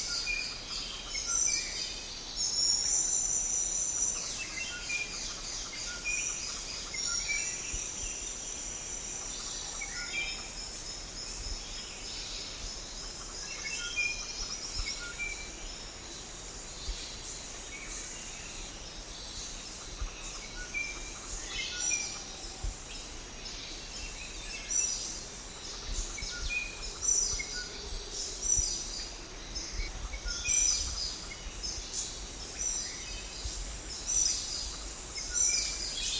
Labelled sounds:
Song Wren (Cyphorhinus phaeocephalus)
- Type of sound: song